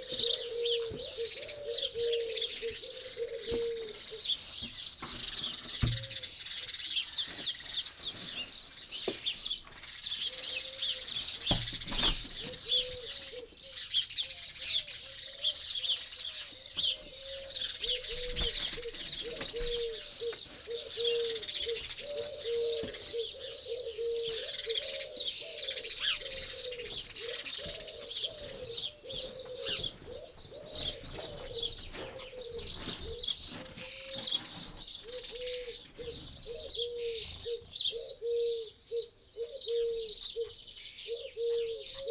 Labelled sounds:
House Sparrow (Passer domesticus)
- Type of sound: call